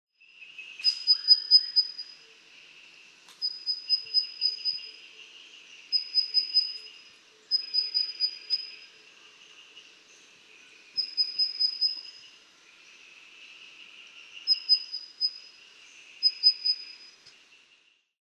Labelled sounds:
Sharpe's Akalat (Sheppardia sharpei)